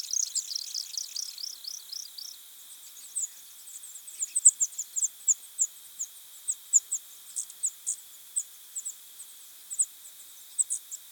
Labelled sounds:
White-winged Fairywren (Malurus leucopterus)